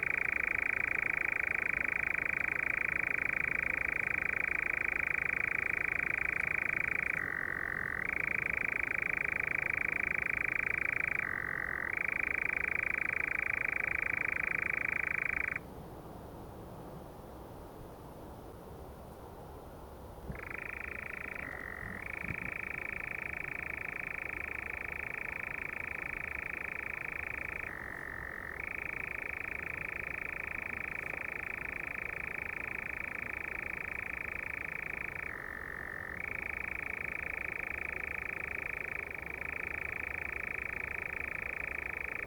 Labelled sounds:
European Nightjar (Caprimulgus europaeus)
- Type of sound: song